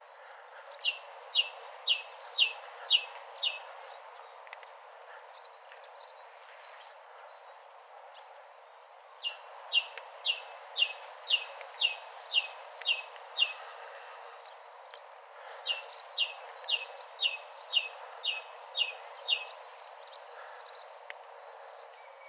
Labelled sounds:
Great Tit (Parus major)
- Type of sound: song
- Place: Bobingen / Schwettinger -in Bayern, Germany
- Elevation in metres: 516
- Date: 2021-02-20